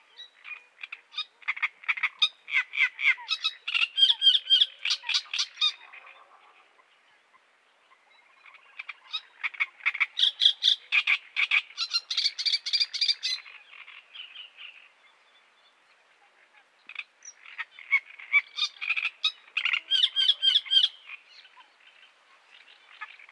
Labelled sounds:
Great Reed Warbler (Acrocephalus arundinaceus)
- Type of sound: song
- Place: Etang de Capestang (near Montels), Hérault, Occitanie, France
- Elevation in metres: 0
- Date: 2022-05-17 18:30
- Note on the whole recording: Sennheiser ME66 + Olympus LS-12, unedited